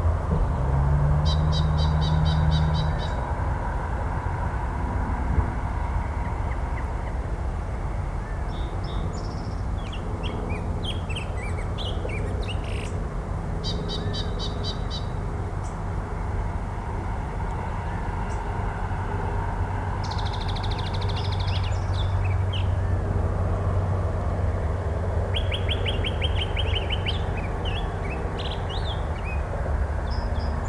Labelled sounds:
Yellow-breasted Chat (Icteria virens)